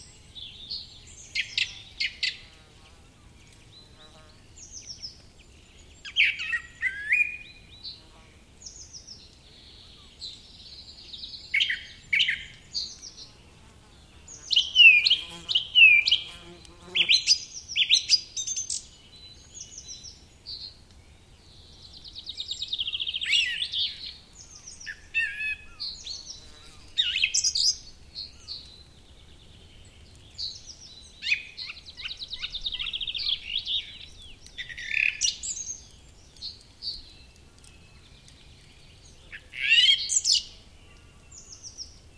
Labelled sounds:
Song Thrush (Turdus philomelos)
- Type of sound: song